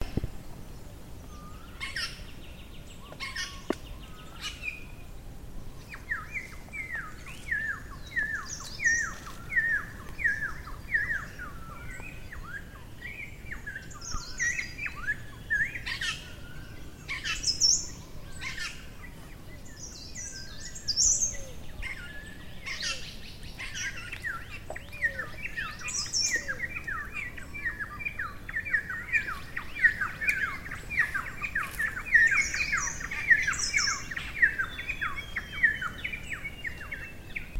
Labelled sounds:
Timor Friarbird (Philemon inornatus)
- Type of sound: call
- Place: oelnasi Timor, Indonesia
- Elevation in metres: 500
- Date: 2015-09-26 10:00